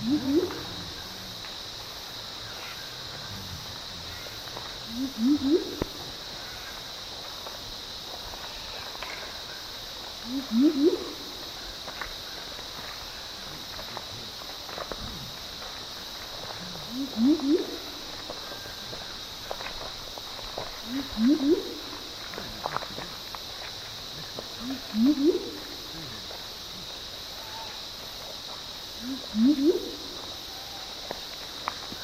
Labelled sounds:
Violaceous Coucal (Centropus violaceus)
- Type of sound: call